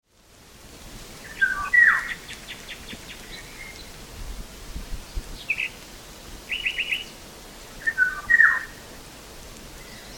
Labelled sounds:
Eurasian Golden Oriole (Oriolus oriolus)
- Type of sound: song
- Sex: male
- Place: Borovata gora, Strelcha, Pazardzhik Province, Bulgaria
- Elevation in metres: 480
- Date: 2015-05-23 14:03